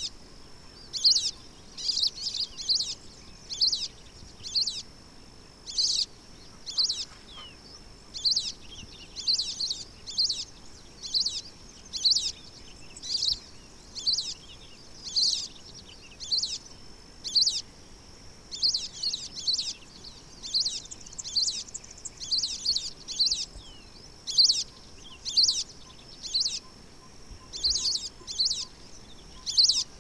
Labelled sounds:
Streaky Seedeater (Crithagra striolata)
- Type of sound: call